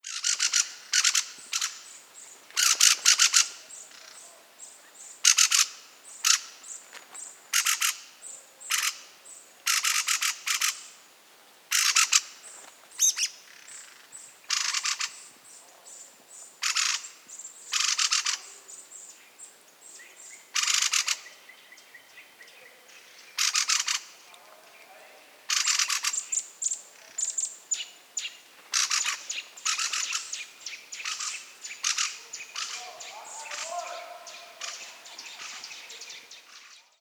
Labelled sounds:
Mistle Thrush (Turdus viscivorus)
- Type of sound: call
- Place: Naharkhoran trail, Gorgan, Golestan Province, Iran
- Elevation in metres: 950
- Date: 2019-11-22 12:55